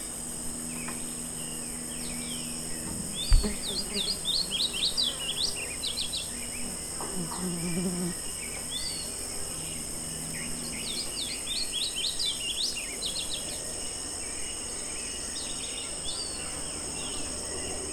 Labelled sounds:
Southern Yellowthroat (Geothlypis velata)
- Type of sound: song